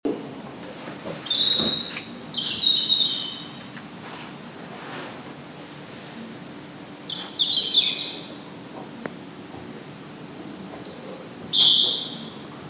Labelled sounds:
European Robin (Erithacus rubecula)
- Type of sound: song
- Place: Köln, Köln, Nordrhein-Westfalen, Germany
- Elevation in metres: 50
- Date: 2018-10-08 14:30
- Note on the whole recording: most likely a robin / Rotkehlchen / Erithacus rubecula/ high in a backyard tree